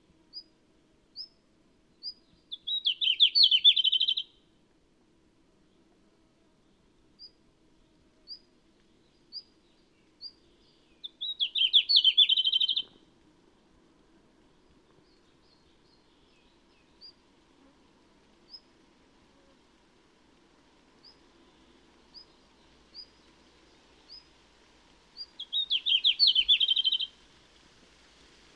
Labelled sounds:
Red-flanked Bluetail (Tarsiger cyanurus)
- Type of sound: song